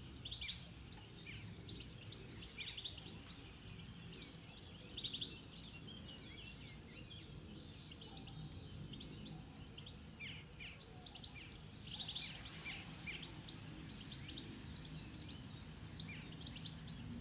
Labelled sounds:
Common Swift (Apus apus)
- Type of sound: flight call